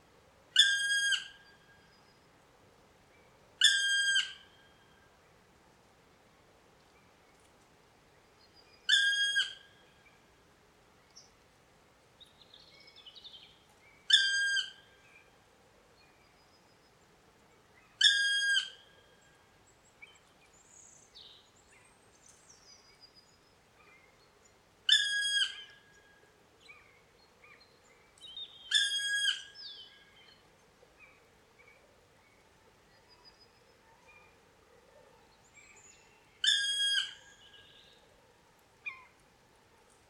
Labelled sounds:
Black Woodpecker (Dryocopus martius)